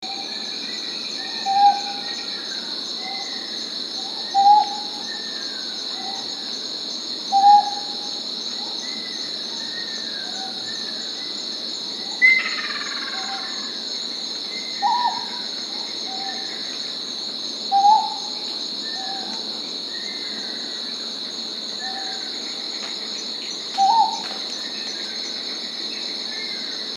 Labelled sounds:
Ryukyu Scops Owl (Otus elegans)
- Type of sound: song
- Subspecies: elegans
- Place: Ishigaki, Okinawa Prefecture, Japan
- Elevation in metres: 90
- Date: 2013-06-12 05:18